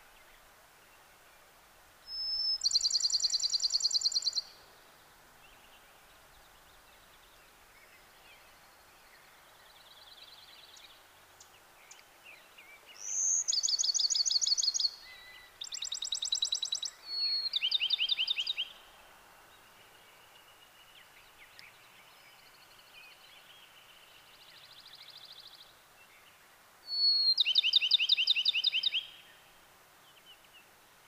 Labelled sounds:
Bachman's Sparrow (Peucaea aestivalis)
- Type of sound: song